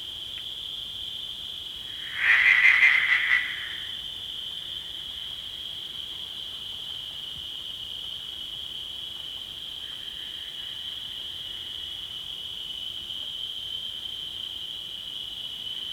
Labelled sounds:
Mottled Owl (Strix virgata)